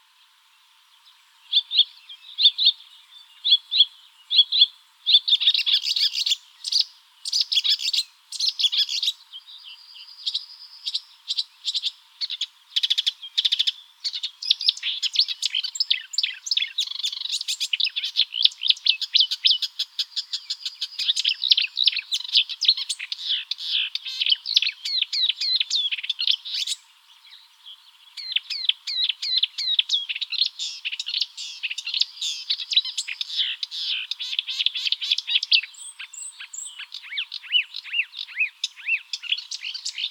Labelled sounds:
Marsh Warbler (Acrocephalus palustris)
- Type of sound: song